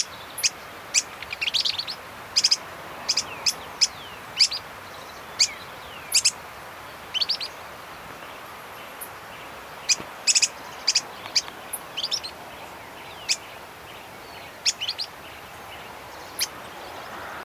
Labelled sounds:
Necklaced Spinetail (Synallaxis stictothorax)
- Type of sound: song